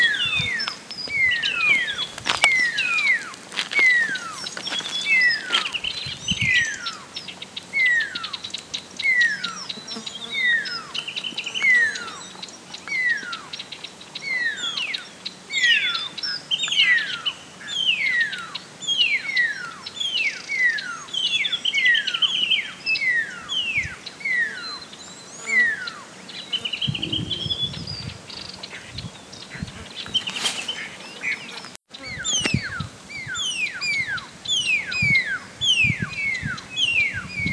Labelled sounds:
Pearl-spotted Owlet (Glaucidium perlatum)
- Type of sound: call
- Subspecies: licua
- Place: Thabazimbi, Limpopo, South Africa
- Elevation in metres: 1100
- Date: 2014-09-06 10:10
- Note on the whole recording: Two birds calling in the same tree, with a group of birds mobbing them